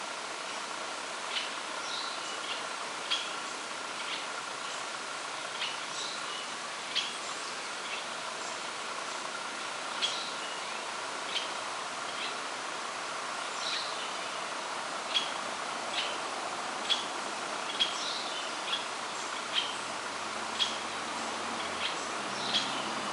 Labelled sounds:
Ochre-bellied Flycatcher (Mionectes oleagineus)
- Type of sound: call
- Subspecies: assimilis
- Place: Santuario Bosque de Niebla, Mexico
- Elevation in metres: 1400
- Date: 2017-04-28 10:40